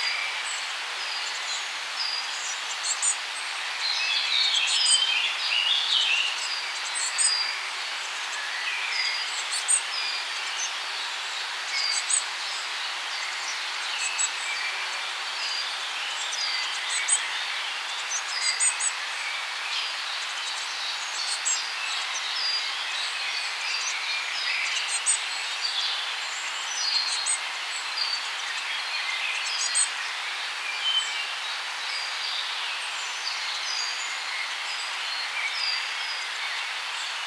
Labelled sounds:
Coal Tit (Periparus ater)